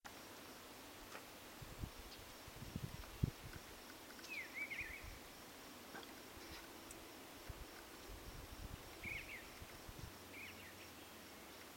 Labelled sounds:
Eastern Bluebird (Sialia sialis)
- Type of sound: song
- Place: Burrillville, Providence County, Rhode Island, United States
- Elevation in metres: 160
- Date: 2014-06-30 17:00